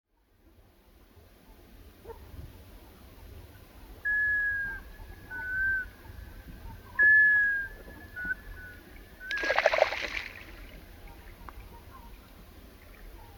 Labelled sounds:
Black Scoter (Melanitta americana)
- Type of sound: song
- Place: Beringovsky Coast, Anadyrsky District, Chukotskiy, Russian Federation
- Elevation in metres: 20
- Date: 2019-06-18 09:30
- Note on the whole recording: Pairs in a small group displaying